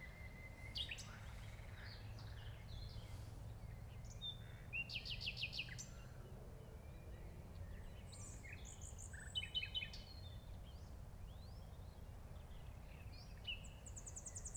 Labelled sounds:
Common Nightingale (Luscinia megarhynchos)
- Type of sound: song